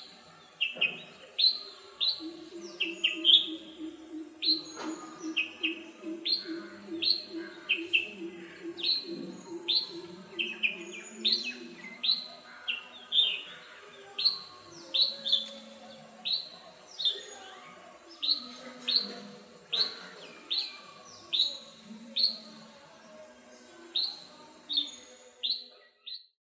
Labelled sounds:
Red-whiskered Bulbul (Pycnonotus jocosus)
- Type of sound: call